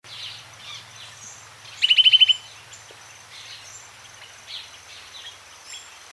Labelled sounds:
Thick-billed Euphonia (Euphonia laniirostris)
- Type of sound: call
- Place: Colibri Trail, Rio Ayampe Reserve, Manabí Province, Ecuador
- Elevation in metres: 30
- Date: 2017-12-12 09:30
- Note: From under story of dry forest about 10ft away